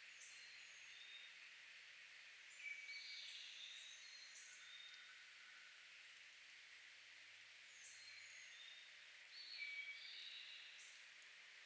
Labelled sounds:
Ovenbird (Seiurus aurocapilla)
- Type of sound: song